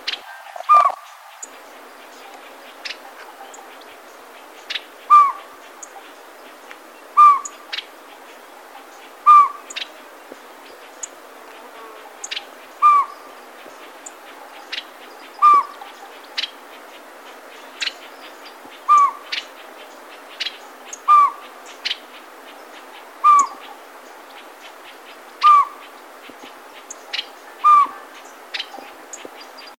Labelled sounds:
Baja Pygmy Owl (Glaucidium hoskinsii)
- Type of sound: song